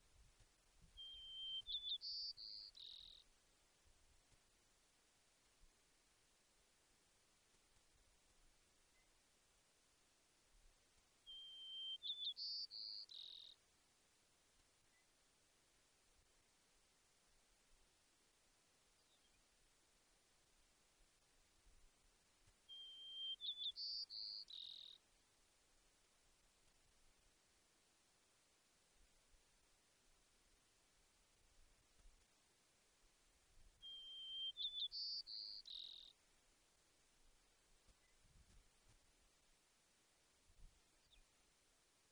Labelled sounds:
White-crowned Sparrow (Zonotrichia leucophrys)
- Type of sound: song